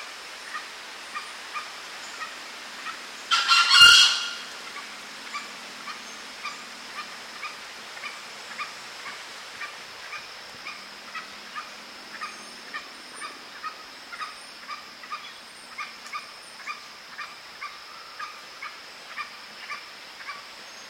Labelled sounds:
Green Junglefowl (Gallus varius)
- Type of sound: song